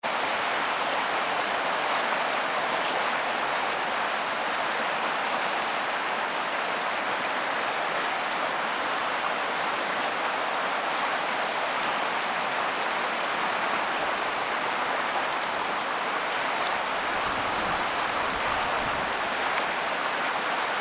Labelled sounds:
Brown Dipper (Cinclus pallasii)
- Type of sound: call
- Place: Jakar, Bumthang, Bhutan
- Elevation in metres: 2600
- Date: 2012-11-15 16:00
- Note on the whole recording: From two birds, one sitting on a rock in the river calling like this and another flying onto a close rock. It called in flight and soon as it saw me standing in the bushes it took off. This was heavily filtered trying to get out the river sound. There were quite a number of Dippers along this river